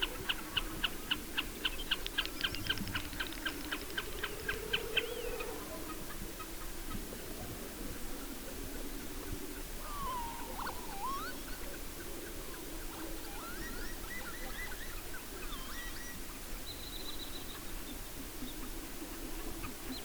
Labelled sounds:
Great Snipe (Gallinago media)
- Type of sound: song